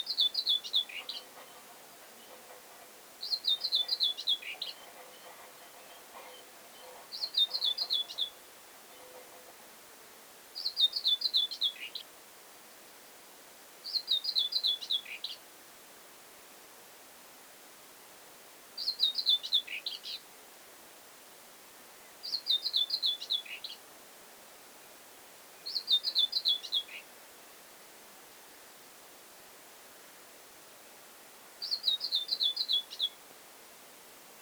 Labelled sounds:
Common Whitethroat (Curruca communis)
- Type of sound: song